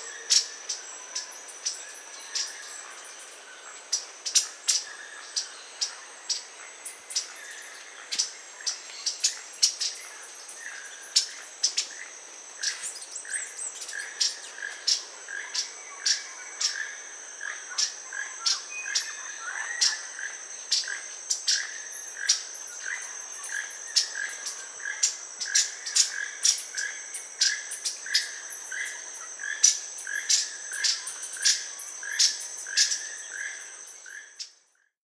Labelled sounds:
Dusky-faced Tanager (Mitrospingus cassinii)
- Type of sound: call